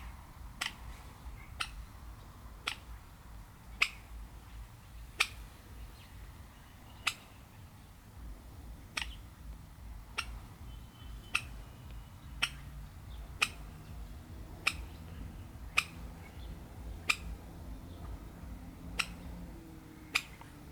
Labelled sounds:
Common Moorhen (Gallinula chloropus)